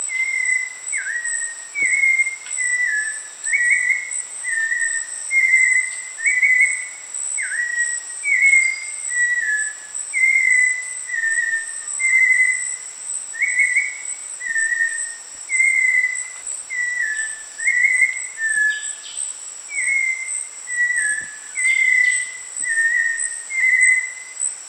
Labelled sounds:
White-necked Thrush (Turdus albicollis)
- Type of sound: song
- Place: Roura, Crique Saint-Georges, French Guiana
- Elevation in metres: 10
- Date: 2019-02-03 11:30